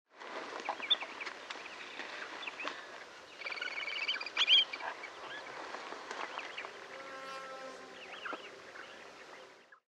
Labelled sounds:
Salinas Monjita (Neoxolmis salinarum)
- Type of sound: call
- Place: San Jose de las Salinas, Córdoba, Argentina
- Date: 2013-10-25 07:00